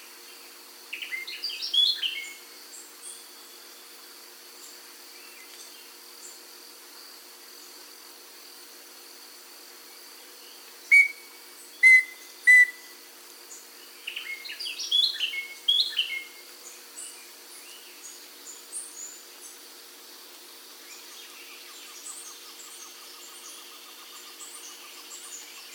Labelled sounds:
Black-faced Antthrush (Formicarius analis)
- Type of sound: song